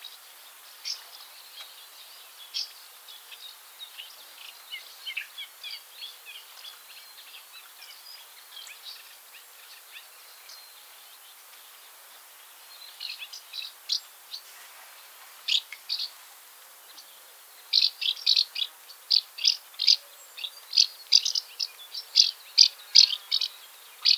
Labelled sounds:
Common House Martin (Delichon urbicum)